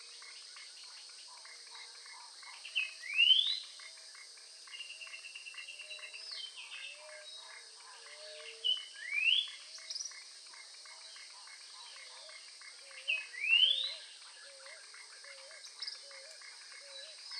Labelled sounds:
Cinnamon-bellied Saltator (Saltator grandis)
- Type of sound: song